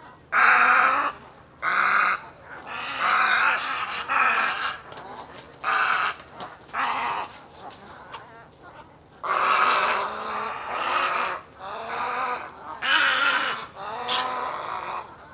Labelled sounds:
Little Egret (Egretta garzetta)
- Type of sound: call